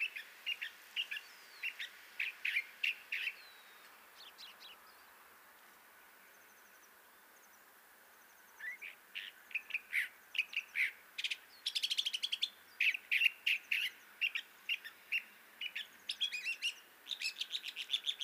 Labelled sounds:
California Thrasher (Toxostoma redivivum)
- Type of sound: song